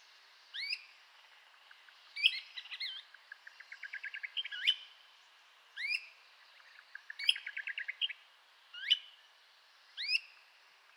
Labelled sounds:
Nutting's Flycatcher (Myiarchus nuttingi)
- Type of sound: dawn song